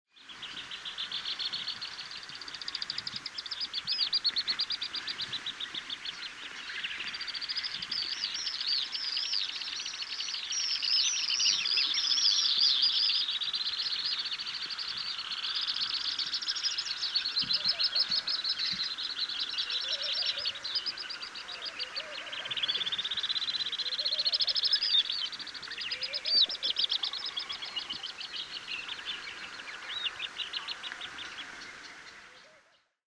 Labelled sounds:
Alpine Swift (Tachymarptis melba)
- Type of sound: call
- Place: Spitzkoppe, Namibia
- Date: 2016-11-10 7:00